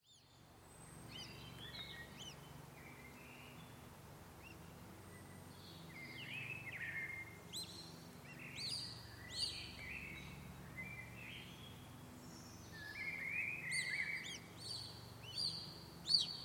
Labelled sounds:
Alpine Swift (Tachymarptis melba)
- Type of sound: flight call
- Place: La Turbie, Alpes-Maritimes, Provence-Alpes-Côte d'Azur, France
- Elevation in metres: 500
- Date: 2015-05-02 19:30